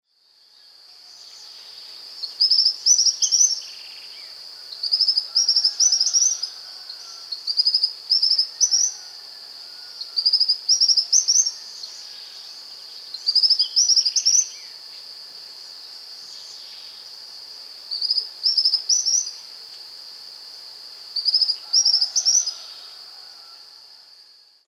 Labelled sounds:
Tropical Kingbird (Tyrannus melancholicus)
- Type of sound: dawn song
- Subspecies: melancholicus
- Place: Pichincha: Mindo area, Ecuador
- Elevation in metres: 1500